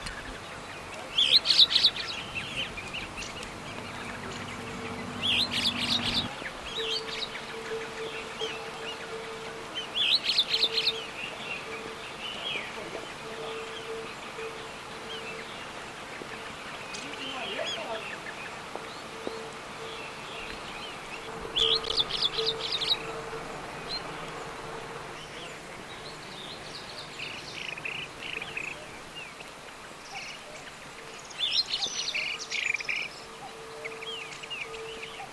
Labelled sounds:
Streaked Rosefinch (Carpodacus rubicilloides)
- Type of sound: call, song
- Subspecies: lucifer
- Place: Lhasa, Xizang (Tibet), China
- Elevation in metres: 4600
- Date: 2014-07-14 09:30